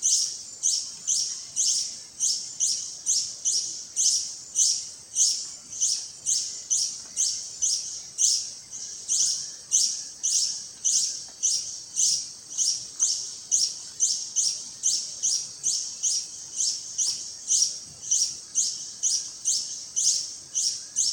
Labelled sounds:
Long-billed Hermit (Phaethornis longirostris)
- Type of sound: song